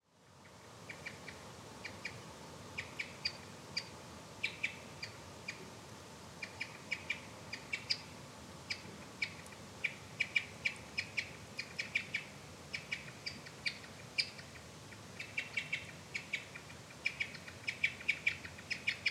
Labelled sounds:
Parrot Crossbill (Loxia pytyopsittacus)
- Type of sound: excitement call
- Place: Degersjön, Umeå Municipality, Västerbottens län, Sweden
- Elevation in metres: 50
- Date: 2024-03-06 12:30